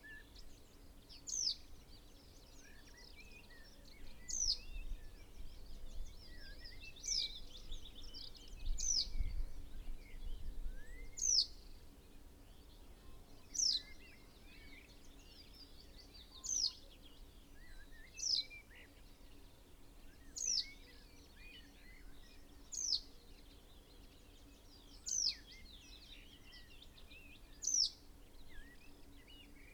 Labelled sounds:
Western Yellow Wagtail (Motacilla flava)